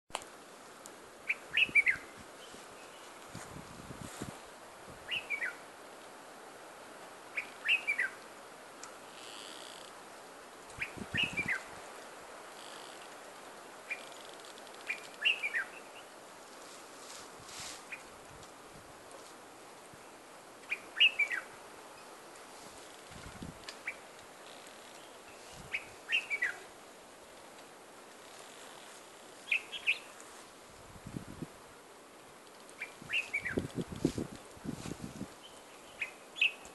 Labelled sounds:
White-spectacled Bulbul (Pycnonotus xanthopygos)
- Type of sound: song
- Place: Mate Asher (near Kiryat Bialik), North District, Israel
- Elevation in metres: 10
- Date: 2013-09-27 18:00